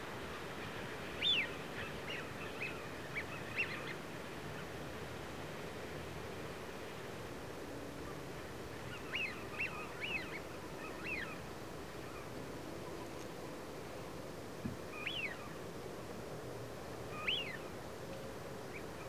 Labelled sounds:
Eurasian Wigeon (Mareca penelope)
- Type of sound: nocturnal flight call
- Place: Hachmühlen, Niedersachsen, Germany
- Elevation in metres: 110
- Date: 2021-03-19 00:35